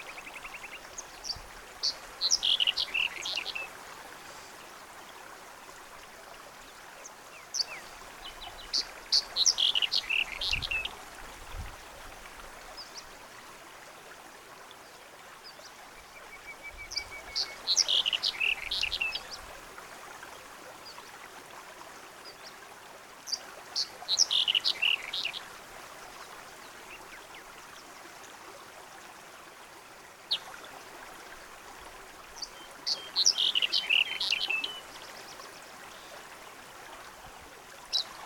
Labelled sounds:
Red-headed Bunting (Emberiza bruniceps)